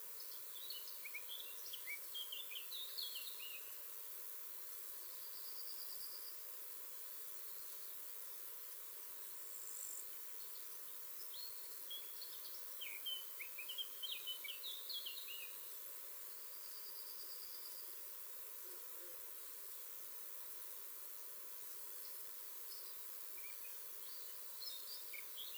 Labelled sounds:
Eurasian Blackcap (Sylvia atricapilla)
- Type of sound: song